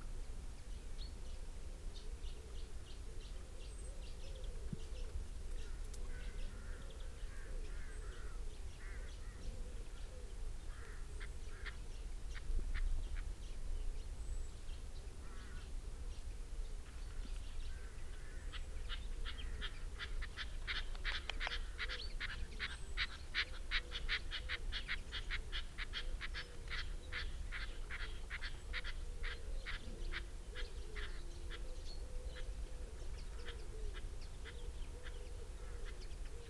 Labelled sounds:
Red-legged Partridge (Alectoris rufa)
- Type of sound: call